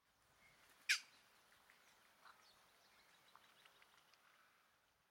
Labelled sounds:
Striated Heron (Butorides striata)
- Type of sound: flight call
- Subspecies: atricapilla
- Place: Technopôle, Dakar, Senegal
- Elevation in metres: 0
- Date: 2016-04-24 09:00
- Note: Single flight call